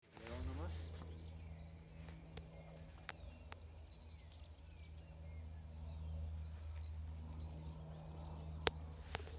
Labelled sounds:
Bananaquit (Coereba flaveola)
- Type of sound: song
- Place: Laguna Pedro Palo, Cundinamarca, Colombia
- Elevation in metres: 2000
- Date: 2019-08-09 13:00